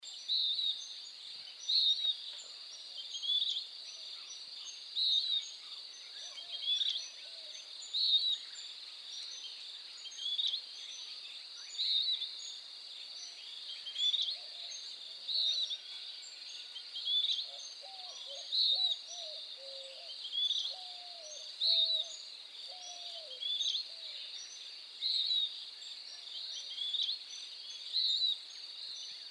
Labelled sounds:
Western Wood Pewee (Contopus sordidulus)
- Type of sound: dawn song
- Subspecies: veliei
- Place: Portal, Arizona, United States
- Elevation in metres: 1400
- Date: 2009-06-24 04:48